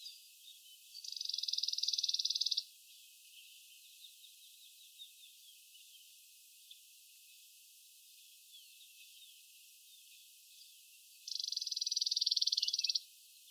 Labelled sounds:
Long-billed Crombec (Sylvietta rufescens)
- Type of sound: call
- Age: adult
- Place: City of Matlosana, Southern DC, North West, South Africa
- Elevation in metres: 1400
- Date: 2020-09-24 07:00
- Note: Calling as it foraged among scattered thorn trees